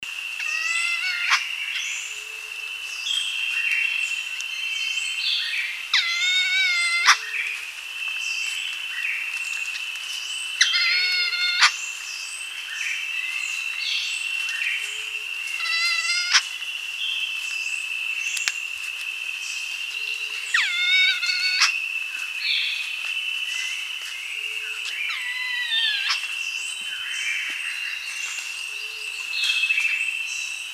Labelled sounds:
Strong-billed Woodcreeper (Xiphocolaptes promeropirhynchus)
- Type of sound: call
- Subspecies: sanctaemartae
- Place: road towards San Lorenzo ridge, above El Dorado, Santa Marta, Magdalena, Colombia
- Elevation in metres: 2250
- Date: 2019-05-31 08:44
- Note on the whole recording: Soft calls from two birds, in a wider flock of four, while feeding